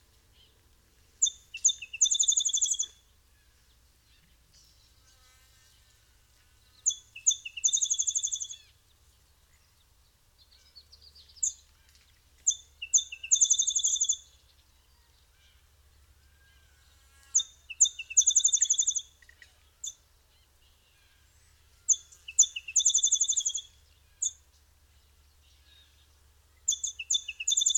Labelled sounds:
Rufous-winged Sparrow (Peucaea carpalis)
- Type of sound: song
- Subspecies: bangsi
- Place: Ahome, Sinaloa, Mexico
- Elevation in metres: 50
- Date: 2020-03-14 09:30